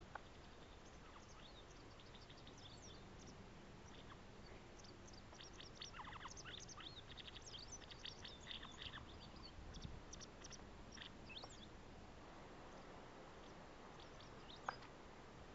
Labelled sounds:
White Wagtail (Motacilla alba)
- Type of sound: song
- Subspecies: alba
- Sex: male
- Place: Cheboksary, gorod Cheboksary, Chuvashia, Russian Federation
- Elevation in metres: 100
- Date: 2013-05-07 16:30